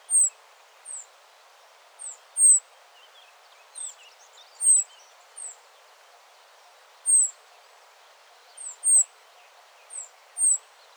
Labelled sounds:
Rock Bunting (Emberiza cia)
- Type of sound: alarm call